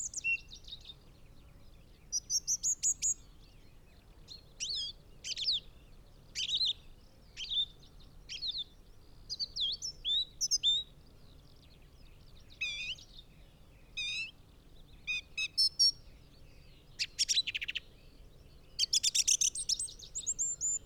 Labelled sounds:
Song Thrush (Turdus philomelos)
- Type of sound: song